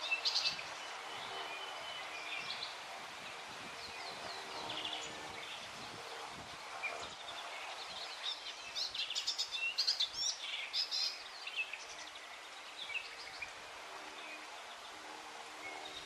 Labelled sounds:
Western Olivaceous Warbler (Iduna opaca)
- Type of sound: song